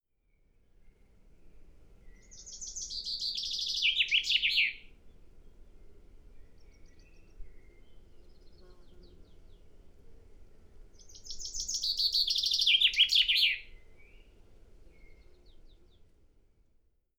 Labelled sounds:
Common Chaffinch (Fringilla coelebs)
- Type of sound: song
- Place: Montclar, Alpes-de-Haute-Provence, Provence-Alpes-Côte d'Azur, France
- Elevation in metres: 1300
- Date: 2019-06-16 14:30